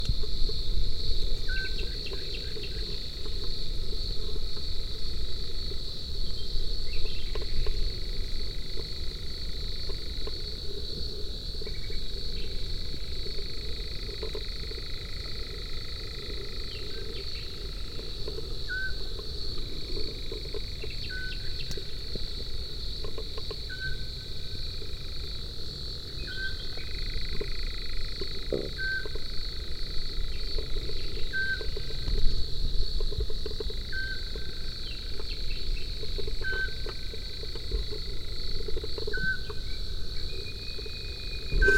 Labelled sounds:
European Nightjar (Caprimulgus europaeus)
- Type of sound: call, nocturnal flight call
- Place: La Cirera, Catalunya, Spain
- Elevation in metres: 700
- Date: 2021-06-05 23:18